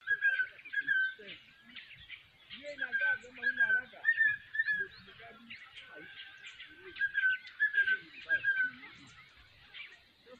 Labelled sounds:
Spotted Palm Thrush (Cichladusa guttata)
- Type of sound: song
- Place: Mandegee farm, oloitoktok, Kenya
- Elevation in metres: 1500
- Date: 2020-08-22 08:32